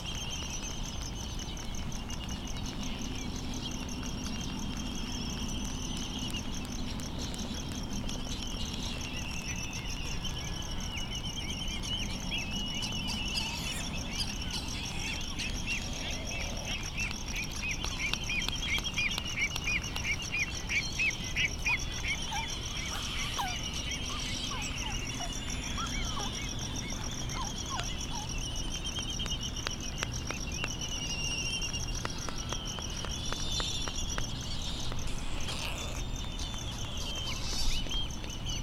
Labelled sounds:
Laysan Albatross (Phoebastria immutabilis)